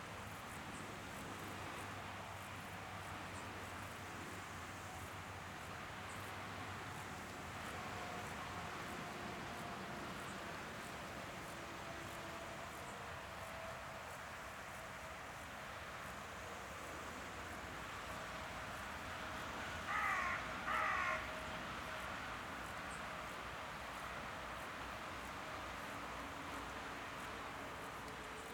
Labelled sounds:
Carrion Crow (Corvus corone)
- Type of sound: call